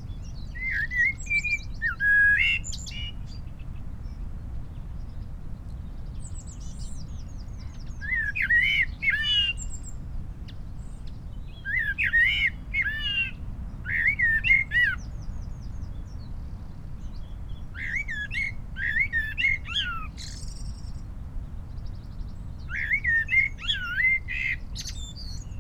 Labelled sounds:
Common Blackbird (Turdus merula)
- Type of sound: song